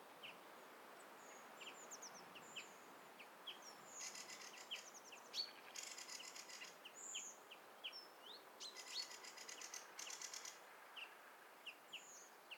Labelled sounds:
Mistle Thrush (Turdus viscivorus)